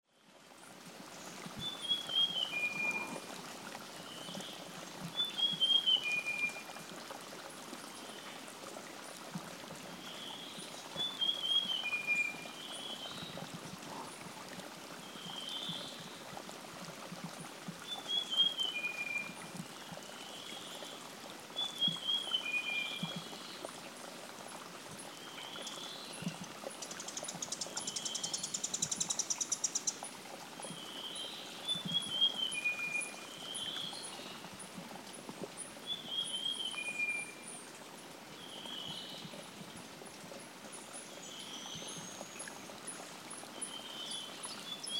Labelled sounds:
Russet-crowned Warbler (Myiothlypis coronata)
- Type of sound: song
- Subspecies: elata
- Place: Maldonado, Carchi, Ecuador
- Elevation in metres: 1900
- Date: 2014-08-21 07:00